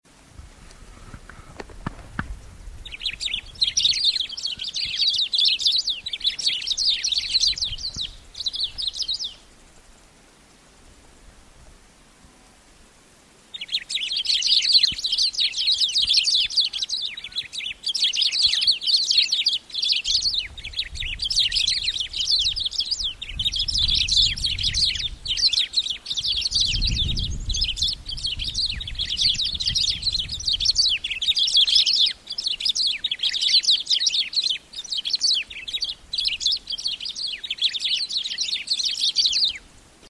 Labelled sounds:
Black-throated Saltator (Saltatricula atricollis)
- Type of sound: song
- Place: Emas National Park, Goias state, Brazil
- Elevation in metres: 900
- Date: 2009-05-03